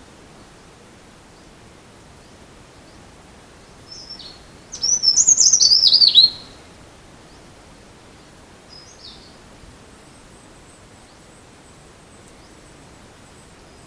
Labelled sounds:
Scaly-breasted Cupwing (Pnoepyga albiventer)
- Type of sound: song